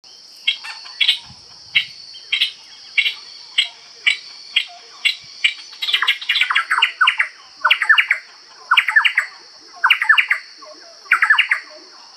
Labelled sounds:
Thrush-like Wren (Campylorhynchus turdinus)
- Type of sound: song
- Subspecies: turdinus
- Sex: female, male
- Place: Estreito, Maranhão Fazenda Monte pio, Brazil
- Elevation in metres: 240
- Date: 2018-07-13 6:32